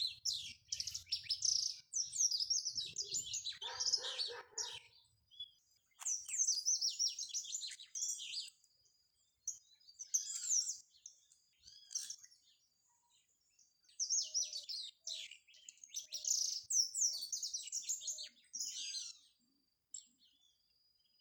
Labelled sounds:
Shiny Cowbird (Molothrus bonariensis)
- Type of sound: song